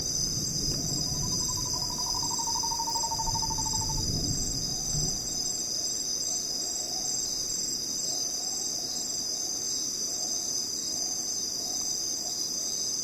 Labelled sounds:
Foothill Screech Owl (Megascops roraimae)
- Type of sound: song
- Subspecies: roraimae
- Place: Brownsberg Natuurpark, Brokopondo, Suriname
- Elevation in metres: 480
- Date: 2012-11-30 19:29
- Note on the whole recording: Distance to mic. 5m. Perched in vines 4m above ground but bird at eye-level due to slope. Same individual as XC114046